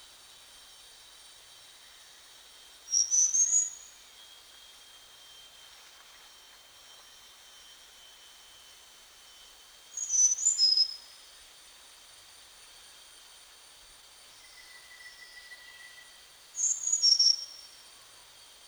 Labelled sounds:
Rufous-chested Flycatcher (Ficedula dumetoria)
- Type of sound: song